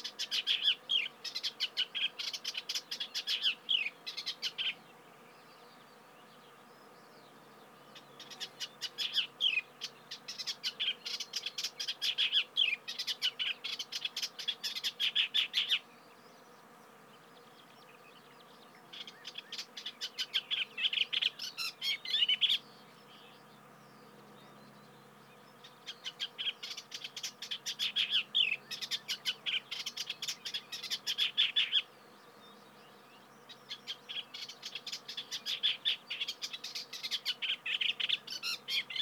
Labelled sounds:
Eastern Olivaceous Warbler (Iduna pallida)
- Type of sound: song